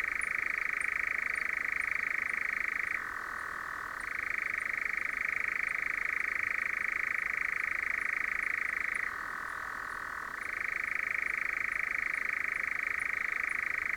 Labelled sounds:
European Nightjar (Caprimulgus europaeus)
- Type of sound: song